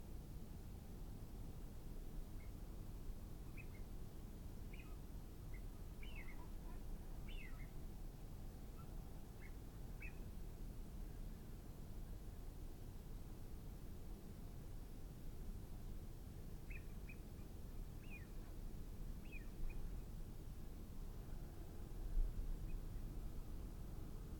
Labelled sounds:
Eurasian Wigeon (Mareca penelope)
- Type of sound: nocturnal flight call
- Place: Kortrijk, West-Vlaanderen, Vlaanderen, Belgium
- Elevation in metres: 20
- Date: 2020-04-02 01:30